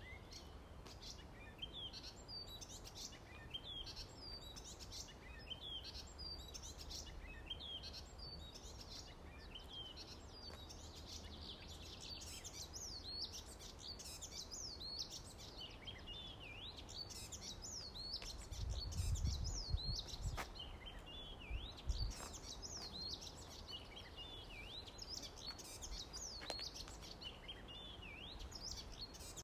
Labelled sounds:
Icterine Warbler (Hippolais icterina)